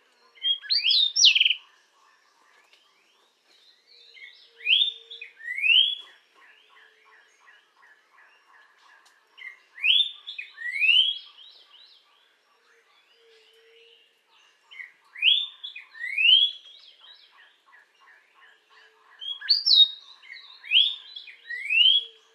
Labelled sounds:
Happy Wren (Pheugopedius felix)
- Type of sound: song